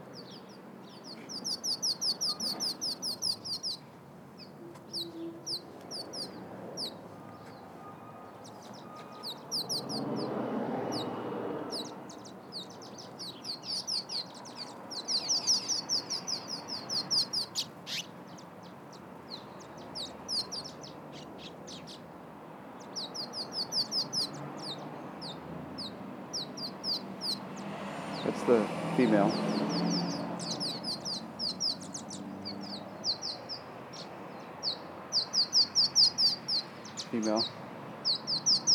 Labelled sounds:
Violet-green Swallow (Tachycineta thalassina)
- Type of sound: alarm call
- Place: Arcata, Humboldt County, California, United States
- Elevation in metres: 0
- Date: 2015-07-07 07:40